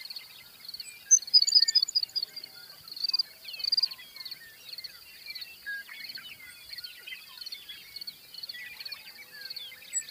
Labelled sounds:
Baird's Sparrow (Centronyx bairdii)
- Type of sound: song